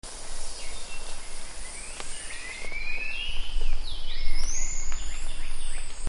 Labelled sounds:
Highland Guan (Penelopina nigra)
- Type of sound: song
- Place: Lagos de Montebello, Chiapas, Mexico
- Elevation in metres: 1500
- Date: 2007-06-16 06:48
- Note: Lago Pojoj entrance road, male was seen